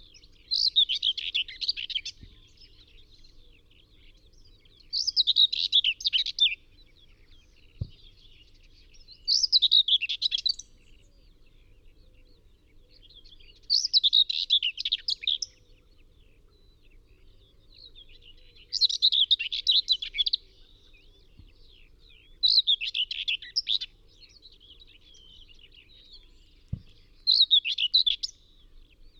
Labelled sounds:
Common Whitethroat (Curruca communis)
- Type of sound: song